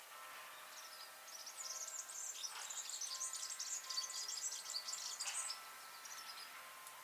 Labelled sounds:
European Serin (Serinus serinus)
- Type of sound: song
- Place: Baix Camp (near Cambrils), Tarragona, Catalunya, Spain
- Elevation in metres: 0
- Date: 2020-11-15 09:30